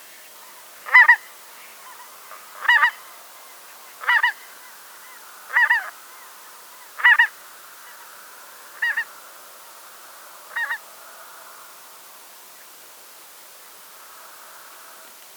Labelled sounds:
Greater White-fronted Goose (Anser albifrons)
- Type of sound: flight call